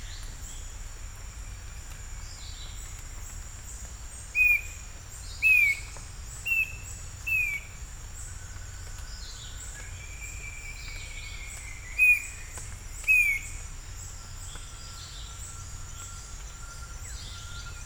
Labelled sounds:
Chestnut-backed Antbird (Poliocrania exsul)